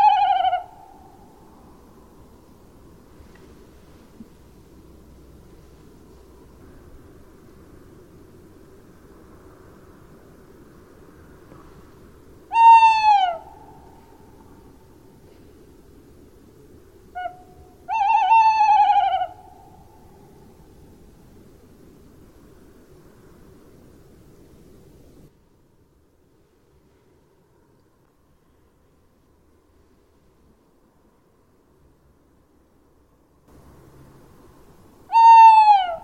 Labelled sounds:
Tawny Owl (Strix aluco)
- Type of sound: song